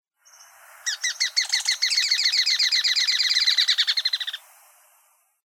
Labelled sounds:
Silvery-throated Spinetail (Synallaxis subpudica)
- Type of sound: duet, song
- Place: Alrededores de Villa de Leyva, Boyaca, Colombia
- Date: 2002-06-09